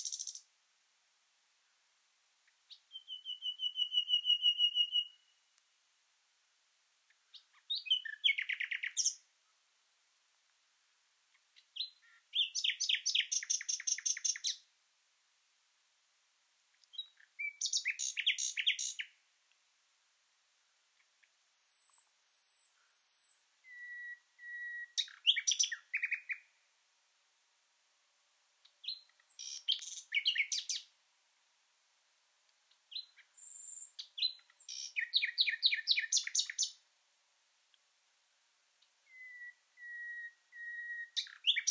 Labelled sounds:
Common Nightingale (Luscinia megarhynchos)
- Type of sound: song